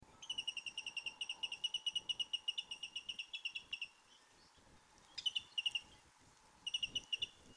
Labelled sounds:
Virginia Rail (Rallus limicola)
- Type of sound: song
- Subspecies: friedmanni
- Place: Localidad Ciénegas del Lerma, Texcalyacac, Mexico
- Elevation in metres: 2600
- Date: 2021-10-10 18:30